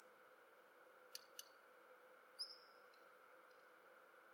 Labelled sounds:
Black Redstart (Phoenicurus ochruros)
- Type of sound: call
- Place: Baix Llobregat (near El Prat de Llobregat), Barcelona, Catalunya, Spain
- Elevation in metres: 0
- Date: 2019-11-16 06:00
- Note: Calls recorded from a stationary reorder, left out overnight